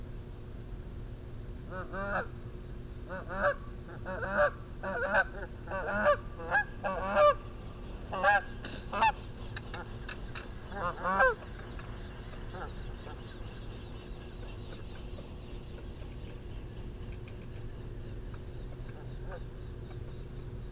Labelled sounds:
Canada Goose (Branta canadensis)
- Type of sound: nocturnal flight call
- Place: Township Of Cavan Monaghan (near Millbrook), Peterborough County, Ontario, Canada
- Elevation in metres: 260
- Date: 2021-11-05 03:30
- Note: One (?) goose passing fairly low over mic, wingbeats audible